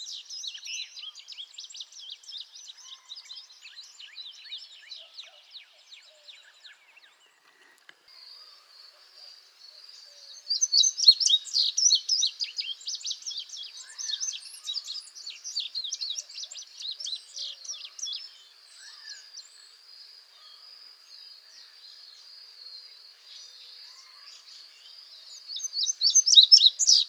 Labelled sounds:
Varied Bunting (Passerina versicolor)